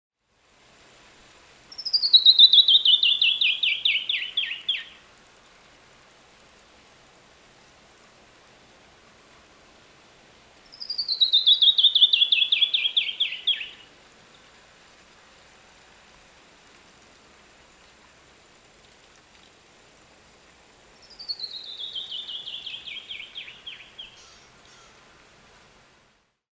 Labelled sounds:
Canyon Wren (Catherpes mexicanus)
- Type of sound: call, song
- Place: Peña Blanca Lake, Arizona, United States
- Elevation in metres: 1200
- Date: 2017-12-27 11:41